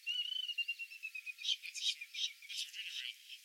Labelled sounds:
Virginia Rail (Rallus limicola)
- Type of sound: call
- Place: Clemson University (near Clemson), Pickens County, South Carolina, United States
- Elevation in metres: 190
- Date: 2016-04-16 09:00